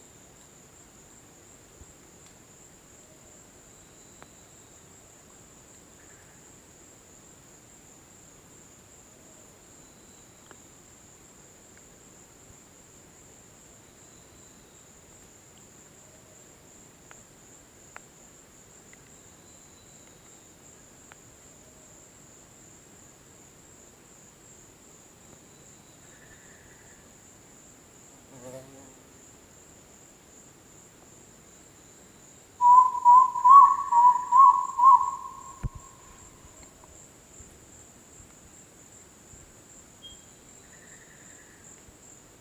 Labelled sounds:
Spotted Antpitta (Hylopezus macularius)
- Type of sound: song